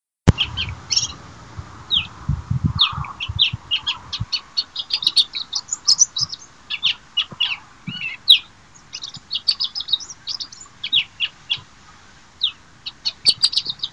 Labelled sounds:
Amethyst Sunbird (Chalcomitra amethystina)
- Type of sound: call
- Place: Kareedouw, Western District, Eastern Cape, South Africa
- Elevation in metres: 220
- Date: 2017-06-01 11:30
- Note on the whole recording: Afrikaans name: Swartsuikerbekkie